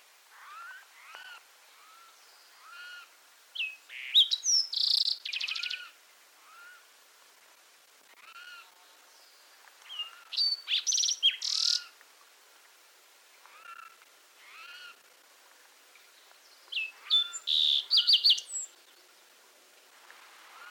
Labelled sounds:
Green-tailed Towhee (Pipilo chlorurus)
- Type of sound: song